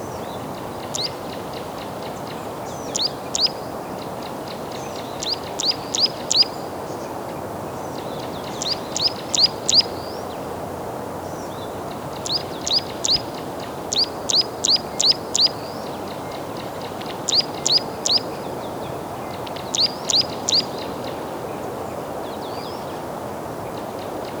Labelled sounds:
Tawny-flanked Prinia (Prinia subflava)
- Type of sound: song
- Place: Highridge (near Nairobi), Westlands, Nairobi County, Kenya
- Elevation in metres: 1700
- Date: 2023-06-08 07:00